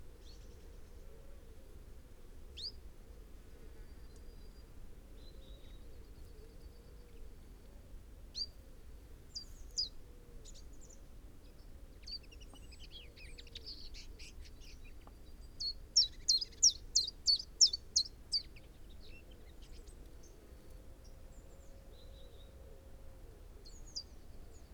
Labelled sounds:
Common Chiffchaff (Phylloscopus collybita)
- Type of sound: call, song
- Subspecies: collybita
- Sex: male
- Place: Ryedale District, (near West Lutton), North Yorkshire, England, United Kingdom
- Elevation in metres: 100
- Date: 2021-07-27 07:36
- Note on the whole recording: Chiffchaff call ... song ... not edited ... background noise